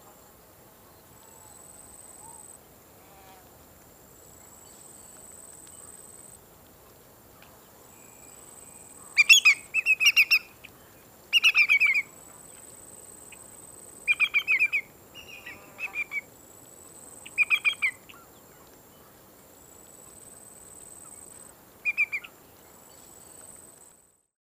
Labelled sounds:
Greater Yellowlegs (Tringa melanoleuca)
- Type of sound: call